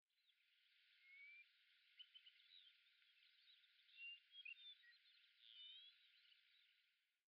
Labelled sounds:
Dupont's Lark (Chersophilus duponti)
- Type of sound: song
- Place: Timoneda d'Alfés, Lleida, Catalonia, Spain
- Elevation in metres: 190
- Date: 2022-03-31 18:00